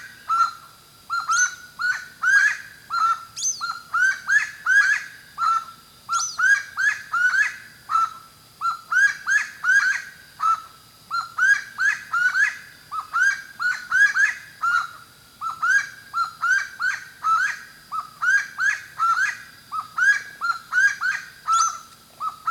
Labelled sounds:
Slaty-breasted Wood Rail (Aramides saracura)
- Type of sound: ID certainty 100%. (Archiv. tape 323 side B track 27 seq. A)